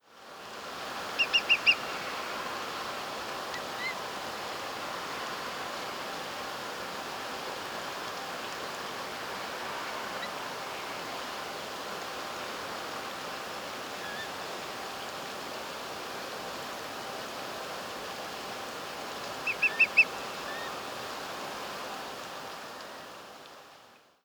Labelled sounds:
Eurasian Whimbrel (Numenius phaeopus)
- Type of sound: nocturnal flight call
- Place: Tarnos, Landes, Nouvelle-Aquitaine, France
- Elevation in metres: 40
- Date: 2021-08-07 01:05